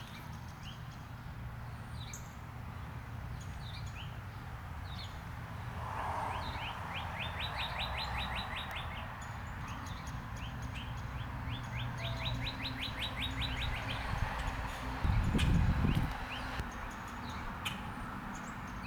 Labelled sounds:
Northern Cardinal (Cardinalis cardinalis)